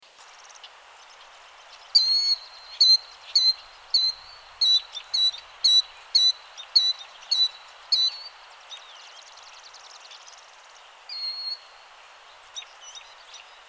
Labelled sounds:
Killdeer (Charadrius vociferus)
- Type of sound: call
- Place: Bajío Largo, Durango, Mexico
- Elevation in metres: 2300
- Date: 2015-04-13 09:38